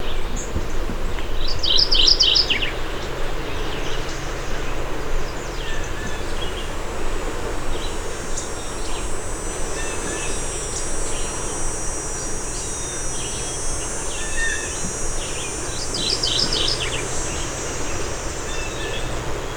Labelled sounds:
Mourning Warbler (Geothlypis philadelphia)
- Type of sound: song
- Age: adult
- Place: Bay de Noc Township (near Rapid River), Delta County, Michigan, Peninsula Pt along wooded trail, United States
- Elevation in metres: 180
- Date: 2021-07-21 10:50
- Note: Song came from dense vegetation. Sunny, temp. in 70s F. This bird was at least 1/4 mile from where I photographed and recorded a male adult giving alarm calls about a week earlier. Today did not hear or see any Mourning Warblers in the other area. Recording was not modified, just the edges trimmed